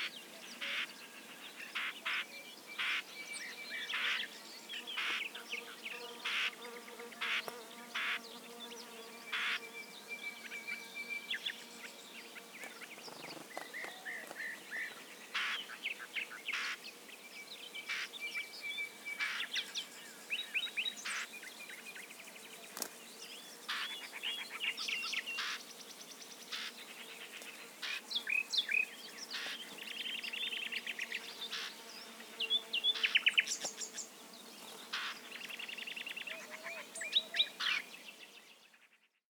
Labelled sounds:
Common Whitethroat (Curruca communis)
- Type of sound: call